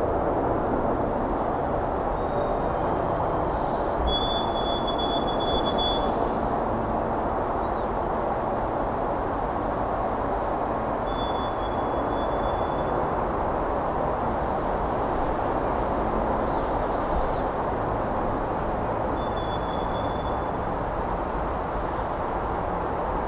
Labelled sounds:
White-throated Sparrow (Zonotrichia albicollis)
- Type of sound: song